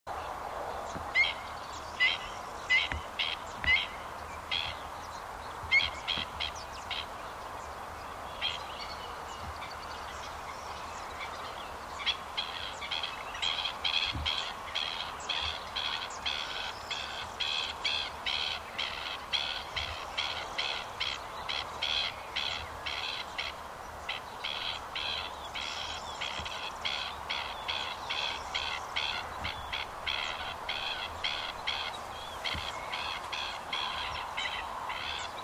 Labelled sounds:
Black-winged Stilt (Himantopus himantopus)
- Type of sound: call
- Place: universidad pablo olavide, sevilla, andalucía, Spain
- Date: 2015-05-13
- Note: Posiblemente el animal tuviera allí su nido y estuviera molesto por mi presencia. Este campus universitario cuenta con un pequeño bosque de pinos y algunos otros árboles aislados, un herbazal abierto y dos lagunitas temporales